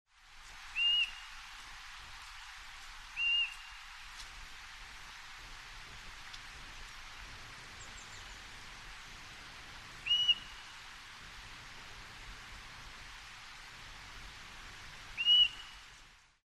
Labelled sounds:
Streak-throated Bush Tyrant (Myiotheretes striaticollis)
- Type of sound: call, song
- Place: Bogota, Quebrada la Vieja, Colombia
- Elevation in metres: 2700
- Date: 2002-12-12 06:00
- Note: This bird ATE an Acestrura hummingbird in front of 20 witnesses!